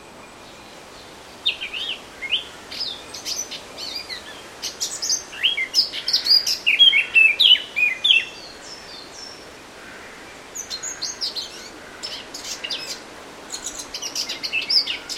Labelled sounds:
Eurasian Blackcap (Sylvia atricapilla)
- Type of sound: song